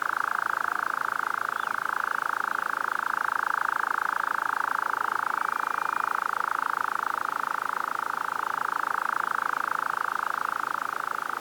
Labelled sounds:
Rufous-cheeked Nightjar (Caprimulgus rufigena)
- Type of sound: song